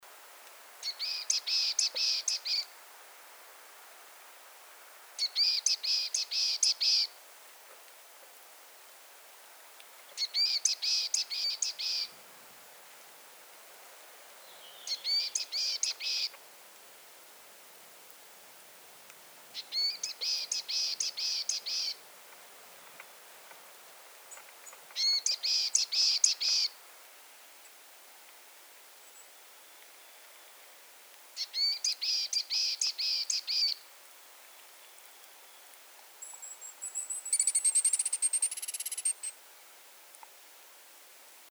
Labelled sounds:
Coal Tit (Periparus ater)
- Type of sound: song
- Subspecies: ater
- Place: Erdene, Ulaanbaatar (approx location), Mongolia
- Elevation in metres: 2000
- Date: 2019-05-20 13:11